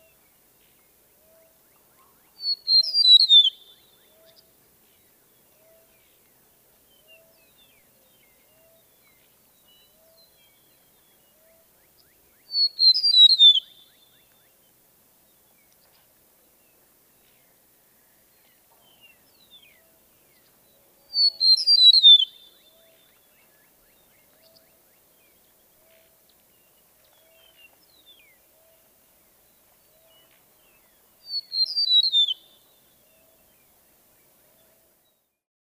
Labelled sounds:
Eastern Meadowlark (Sturnella magna)
- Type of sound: song